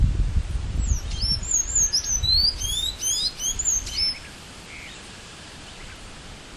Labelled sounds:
Sayaca Tanager (Thraupis sayaca)
- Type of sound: song
- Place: Estrada do Balneário, PARNA Lagoa do Peixe, Mostardas, Rio Grande do Sul, Brazil
- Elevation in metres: 0
- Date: 2013-10-24 09:00